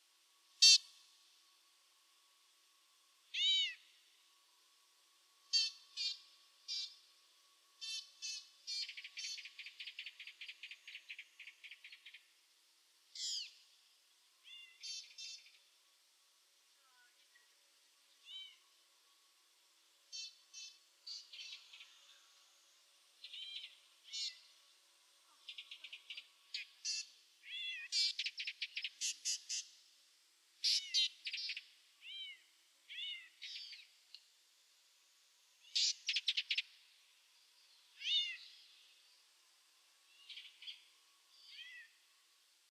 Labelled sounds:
Black Drongo (Dicrurus macrocercus)